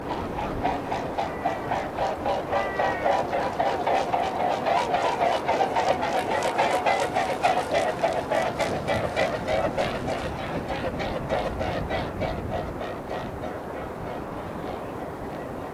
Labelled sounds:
Mute Swan (Cygnus olor)
- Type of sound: wingsound
- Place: Kristalbad, Netherlands
- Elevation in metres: 10
- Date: 2011-12-08 11:15